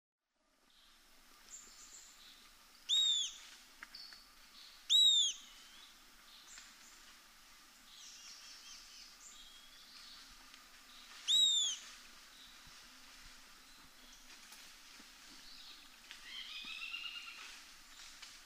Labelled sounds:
Yellow-bellied Tyrannulet (Ornithion semiflavum)
- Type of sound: call
- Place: PN Yaxhá, Petén, Guatemala
- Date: 2024-02-20 09:00